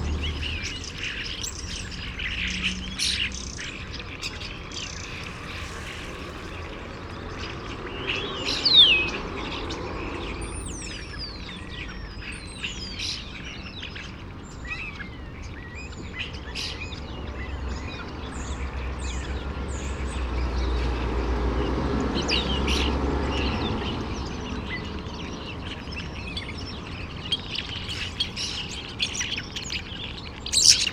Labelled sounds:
Common Starling (Sturnus vulgaris)
- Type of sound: song